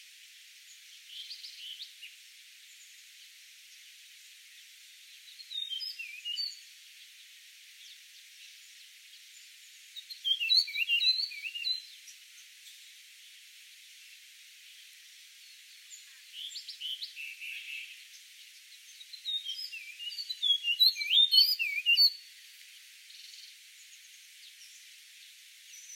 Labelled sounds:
Mountain Fulvetta (Alcippe peracensis)
- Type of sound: call, song
- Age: adult
- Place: Bukit Fraser, Raub, Pahang, Malaysia
- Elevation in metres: 1300
- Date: 2022-12-12 09:30